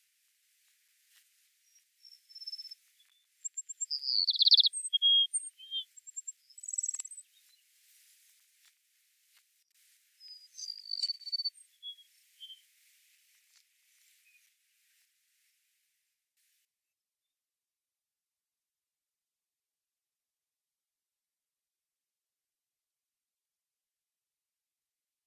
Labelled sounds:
Cassin's Sparrow (Peucaea cassinii)
- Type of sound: song
- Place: Rd D (Rd 18) on hill above entrance to Picture Canyon, Comanche National Grassland (near Campo), Baca County, Colorado, United States
- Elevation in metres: 1300
- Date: 2014-06-06 11:40